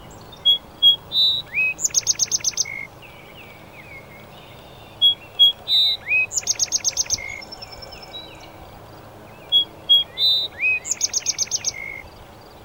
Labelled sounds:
Song Sparrow (Melospiza melodia)
- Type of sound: call, song
- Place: Falmouth, Barnstable, Massachusetts, United States
- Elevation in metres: 30
- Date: 2013-06-01 11:00
- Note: Song Sparrow singing from the top of a shrub in an open meadow. Edited for time